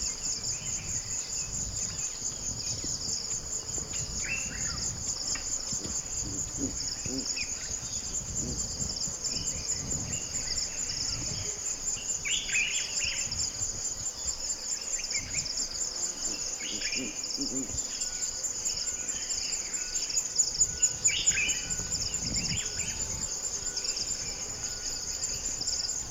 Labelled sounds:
Dark-capped Bulbul (Pycnonotus tricolor)